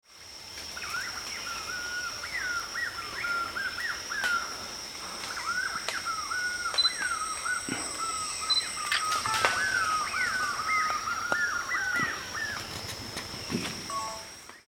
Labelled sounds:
Ashy-headed Green Pigeon (Treron phayrei)
- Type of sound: call, song
- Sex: female, male
- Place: Karimganj, Assam, India
- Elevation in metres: 202
- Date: 2018-11-07 14:00
- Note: This sound was recorded by my Sony ic recorder icd-ux560f. Saw around 30 birds feeding on some fruits of a tree. tokk several photographs and also recording the calls. seems to be an alarming call because there was intensive calls after feeding while resting on he tree